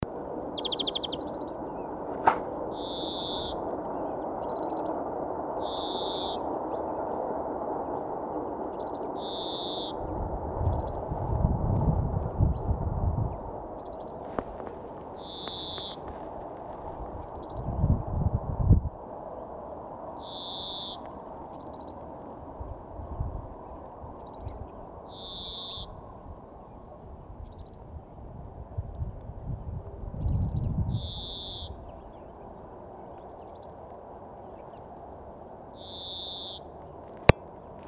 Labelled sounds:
European Greenfinch (Chloris chloris)
- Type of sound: song
- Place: Mykolaivs'kyi district, Lviv Oblast, Ukraine
- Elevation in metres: 240
- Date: 2019-04-14 19:00